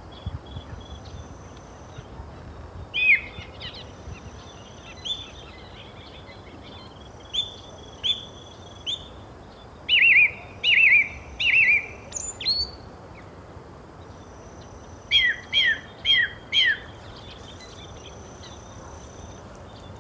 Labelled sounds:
White-collared Blackbird (Turdus albocinctus)
- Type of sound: song